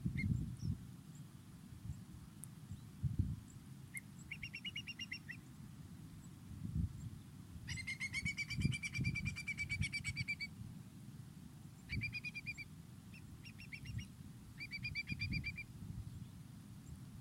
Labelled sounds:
Eurasian Whimbrel (Numenius phaeopus)
- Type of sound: alarm call
- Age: adult
- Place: Kouga, Western District, Eastern Cape, South Africa
- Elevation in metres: 0
- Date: 2020-02-01 13:00
- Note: Bird was at the Gamtoos estuary foraging but then was flushed and therefore an alarm call I think. It was an adult bird in adult plumage, non-breeding